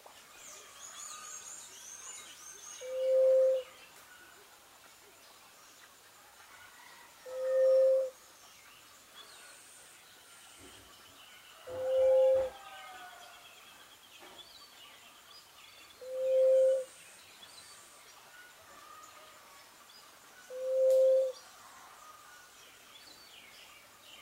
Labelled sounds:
Grey-fronted Dove (Leptotila rufaxilla)
- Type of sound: song